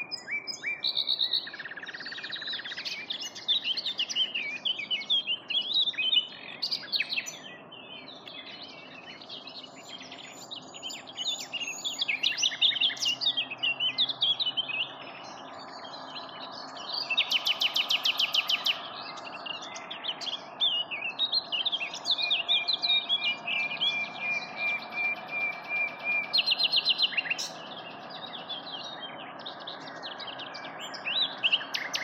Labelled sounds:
Common Nightingale (Luscinia megarhynchos)
- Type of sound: song